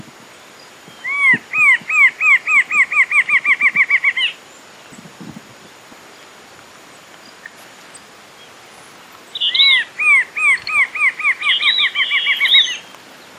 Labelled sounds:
Rufous-winged Antshrike (Thamnophilus torquatus)
- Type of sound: song
- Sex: male
- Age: adult
- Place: ESEC de Murici, Murici-AL, Alagoas, Brazil
- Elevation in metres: 600
- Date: 2022-01-11 6:17